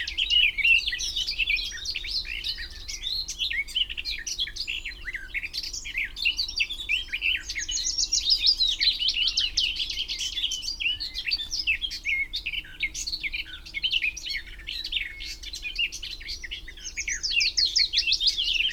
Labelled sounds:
Garden Warbler (Sylvia borin)
- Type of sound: song